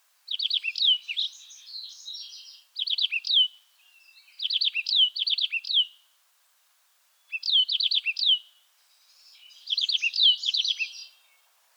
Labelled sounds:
Olive Warbler (Peucedramus taeniatus)
- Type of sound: dawn song